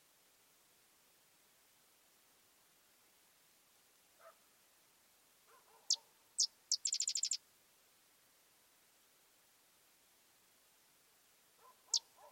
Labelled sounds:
Sedge Wren (Cistothorus stellaris)
- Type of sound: song